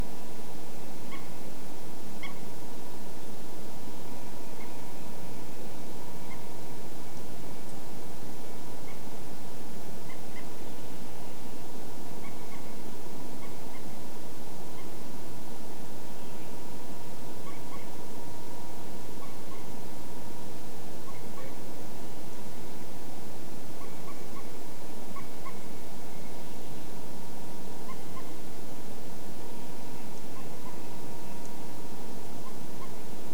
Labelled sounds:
Common Moorhen (Gallinula chloropus)
- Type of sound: nocturnal flight call
- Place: Beaumont-lès-Valence, Drôme, Auvergne-Rhône-Alpes, France
- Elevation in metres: 150
- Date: 2020-04-14 03:21